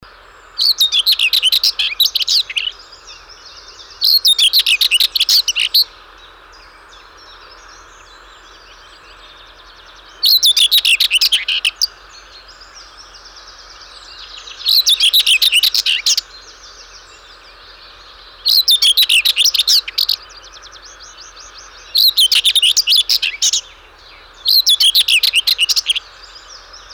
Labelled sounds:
Common Whitethroat (Curruca communis)
- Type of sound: song
- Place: Elferinkshave, Haaksbergen, Overijssel, Netherlands
- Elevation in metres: 40
- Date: 2020-04-27 08:09